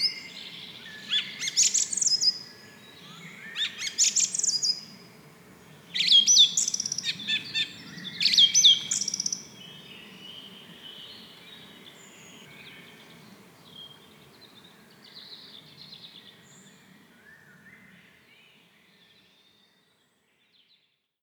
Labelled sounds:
Song Thrush (Turdus philomelos)
- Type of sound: song